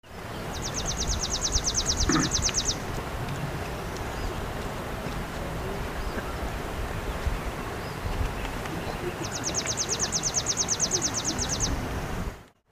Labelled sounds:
Chipping Sparrow (Spizella passerina)
- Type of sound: song
- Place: Garner St Pk, Uvalde Co., TX, United States